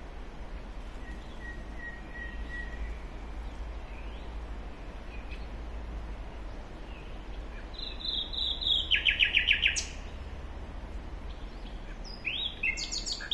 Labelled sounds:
Common Nightingale (Luscinia megarhynchos)